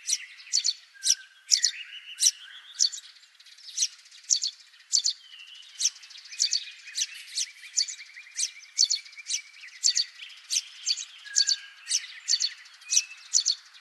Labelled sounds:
Eurasian Tree Sparrow (Passer montanus)